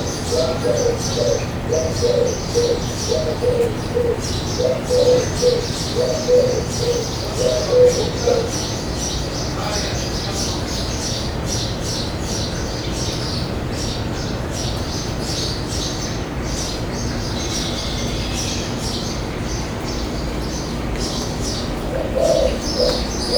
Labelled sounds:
Eurasian Collared Dove (Streptopelia decaocto)
- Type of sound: song